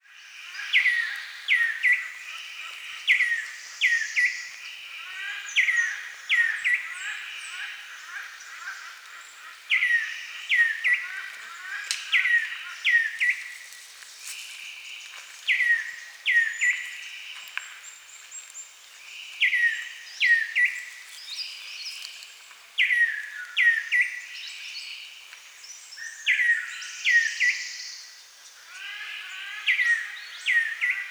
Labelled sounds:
African Emerald Cuckoo (Chrysococcyx cupreus)
- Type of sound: song
- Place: Murchison NP, Kibanda, Bulisa, Western Region, Uganda
- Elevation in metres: 800
- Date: 2018-03-05 09:00